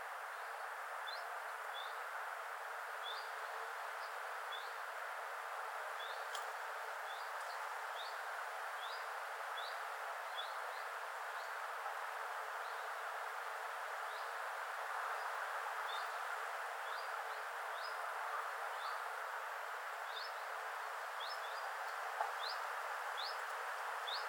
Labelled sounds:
Common Chiffchaff (Phylloscopus collybita)
- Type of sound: call
- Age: adult
- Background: Yellowhammer (Emberiza citrinella)
- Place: Bobingen / Schwettinger -in Bayern, Germany
- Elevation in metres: 516
- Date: 2019-09-30